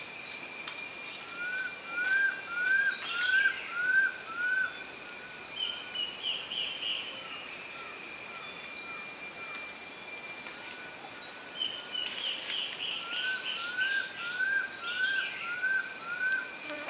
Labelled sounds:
Fasciated Antshrike (Cymbilaimus lineatus)
- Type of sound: song
- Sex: male
- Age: adult
- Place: Linha C-30, Canutama, AM, Brazil
- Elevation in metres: 90
- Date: 2023-08-06 9:59
- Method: in the hand